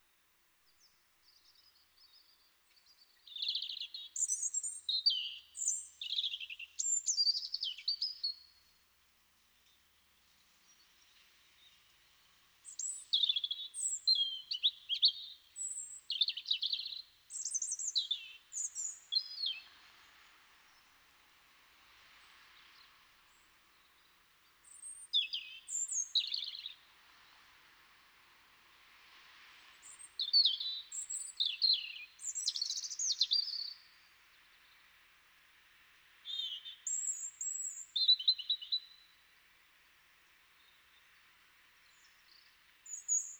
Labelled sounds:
European Robin (Erithacus rubecula)